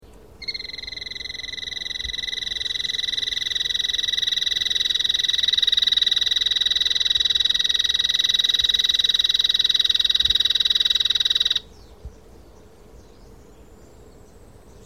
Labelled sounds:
Trilling Tapaculo (Scytalopus parvirostris)
- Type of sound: song
- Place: Titi Amaya, near Inquisivi, La Paz, Bolivia
- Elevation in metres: 3250
- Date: 1993-11-19 6:30